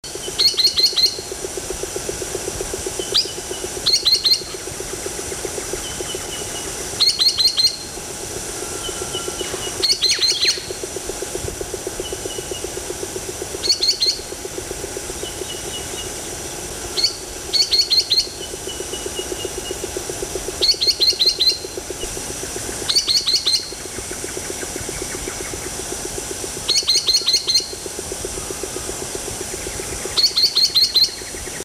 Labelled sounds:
Australian Logrunner (Orthonyx temminckii)
- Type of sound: song
- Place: Lamington National Park (near O'reilly), Queensland, Australia
- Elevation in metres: 900
- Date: 1989-10-10 10:00